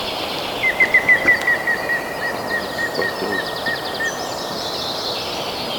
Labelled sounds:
Grey-headed Woodpecker (Picus canus)
- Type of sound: song
- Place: Brussels Region, Belgium
- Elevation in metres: 100
- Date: 2017-03-10 08:15
- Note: Song heard every minute or two for 15 mins.(full recording available) and then moved away to south-west. Mixed woodland, oak and beech. Fine sunny weather. Actual location is sensitive, so map location is 'within 10km'